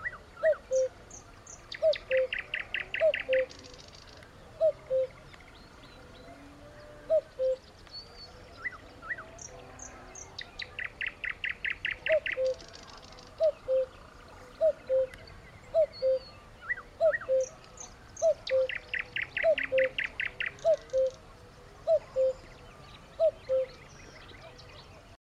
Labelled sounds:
Common Cuckoo (Cuculus canorus)
- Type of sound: song